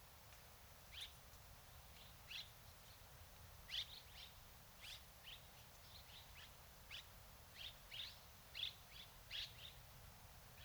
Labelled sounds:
Red-rumped Swallow (Cecropis daurica)
- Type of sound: flight call